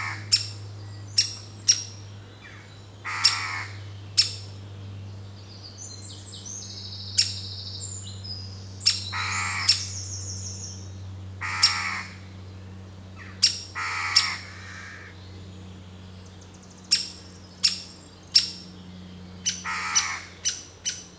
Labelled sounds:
Great Spotted Woodpecker (Dendrocopos major)